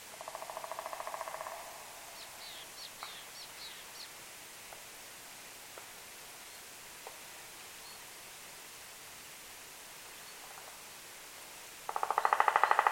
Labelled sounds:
Eurasian Three-toed Woodpecker (Picoides tridactylus)
- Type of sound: song
- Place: Muddus, Gällivare, Norrbottens län, Sweden
- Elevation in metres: 380
- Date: 2017-04-05 14:00
- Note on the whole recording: Song (00:36, 02:28) and call of Siberian tit (Poecile cinctus) in the background